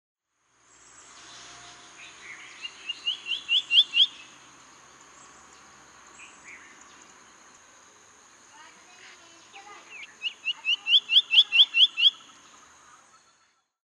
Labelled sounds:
Black-headed Cuckooshrike (Lalage melanoptera)
- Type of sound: song
- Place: Kudawa area, Sri Lanka
- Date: 2016-03-31 17:00